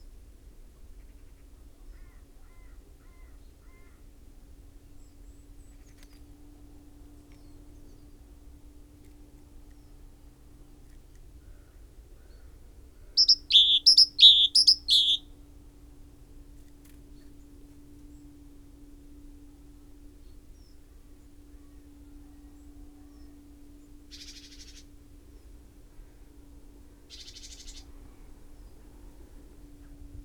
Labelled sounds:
Great Tit (Parus major)
- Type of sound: song